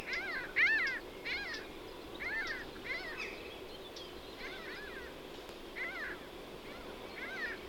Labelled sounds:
Mediterranean Gull (Ichthyaetus melanocephalus)
- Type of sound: flight call
- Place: Bernissart, Hainaut, Wallonie, Belgium
- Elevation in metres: 30
- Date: 2020-04-17 18:30
- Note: 3 birds flying overhead. HP Filter 750Hz, -6dB. Telinga Pro 5 + H5